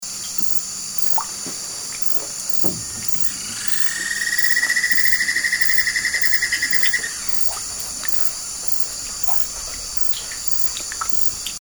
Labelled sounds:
Cinnamon-throated Woodcreeper (Dendrexetastes rufigula)
- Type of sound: song
- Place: Finca El Gomo/ Vd Samaritana - Piamonte, Cauca, Colombia
- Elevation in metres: 260
- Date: 2021-05-22 17:30